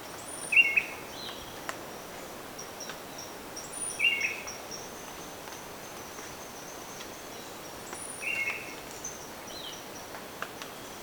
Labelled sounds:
Grey-breasted Wood Wren (Henicorhina leucophrys)
- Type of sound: call